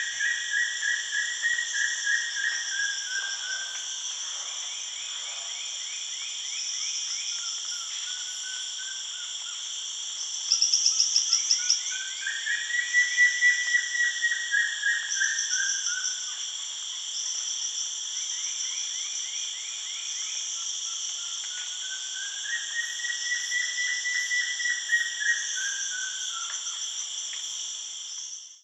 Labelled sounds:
Buff-throated Woodcreeper (Xiphorhynchus guttatus)
- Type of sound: call
- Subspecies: guttatoides
- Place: AM-354, Km 18, Careiro, Amazonas, Brazil
- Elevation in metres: 40
- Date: 2019-03-26 07:30
- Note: Terra firme